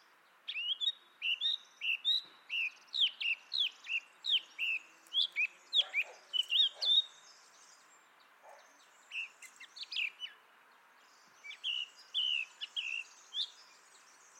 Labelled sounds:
Eurasian Blackcap (Sylvia atricapilla)
- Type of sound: song